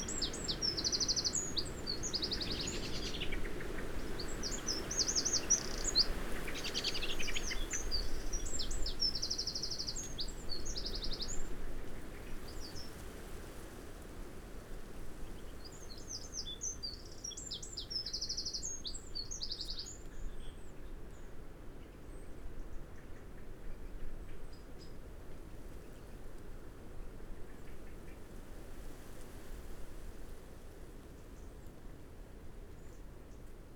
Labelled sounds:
Eurasian Wren (Troglodytes troglodytes)
- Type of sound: song